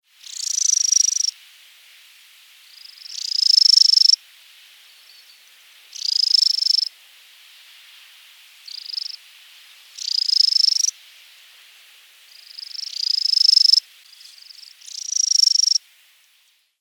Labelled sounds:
Austral Canastero (Asthenes anthoides)
- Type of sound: song
- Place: Seno Otway, XII Region, Chile
- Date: 2004-11-20